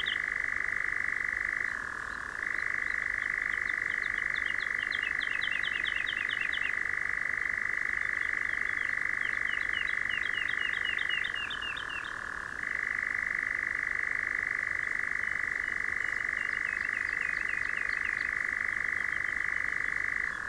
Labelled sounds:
European Nightjar (Caprimulgus europaeus)
- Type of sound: song